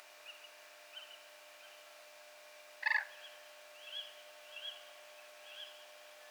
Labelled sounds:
Common Moorhen (Gallinula chloropus)
- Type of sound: flight call, nocturnal flight call
- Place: Aljarafe (near Sanlúcar la Mayor), Sevilla, Andalucía, Spain
- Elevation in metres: 140
- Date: 2023-06-01 03:22
- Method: in the hand